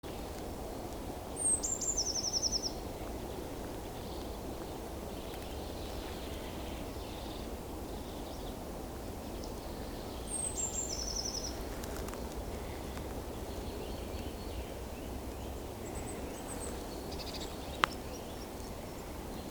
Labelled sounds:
Eurasian Blue Tit (Cyanistes caeruleus)
- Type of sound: song
- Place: Viktoriya, gorod Cheboksary, Chuvashia, Russian Federation
- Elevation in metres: 120
- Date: 2018-04-14 09:00